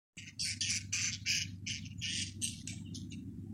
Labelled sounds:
Whiskered Tern (Chlidonias hybrida)
- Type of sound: call, flight call
- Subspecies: hybrida
- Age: adult
- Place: Sânpaul, Comuna Mărtiniș, Județul Harghita, Romania
- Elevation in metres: 486
- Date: 2021-07-13 15:00
- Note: The recording wasn't modified significantly, only normalized. There was 15 birds vocalizing, mostly in flight